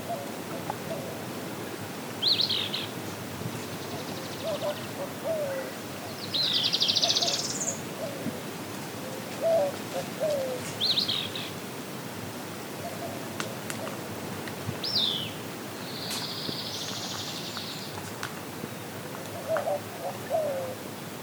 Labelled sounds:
Caribbean Elaenia (Elaenia martinica)
- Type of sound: song